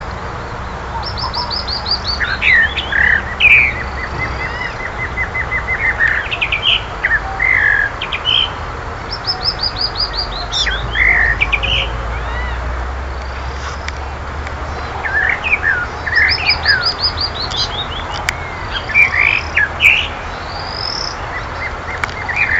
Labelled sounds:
Tropical Gnatcatcher (Polioptila plumbea)
- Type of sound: song
- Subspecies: plumbiceps
- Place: Jiménez, Lara, Venezuela
- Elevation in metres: 700
- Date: 2011-03-17 08:30